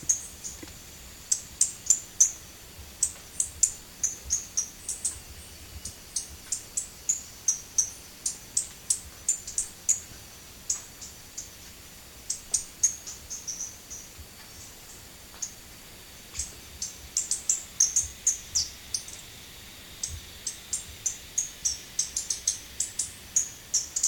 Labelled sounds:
Three-striped Warbler (Basileuterus tristriatus)